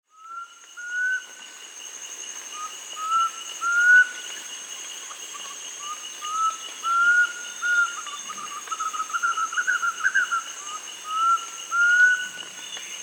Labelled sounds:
Black Cuckoo (Cuculus clamosus)
- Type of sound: song
- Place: Ankasa NR, Ghana
- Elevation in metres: 100
- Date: 2017-11-08 16:08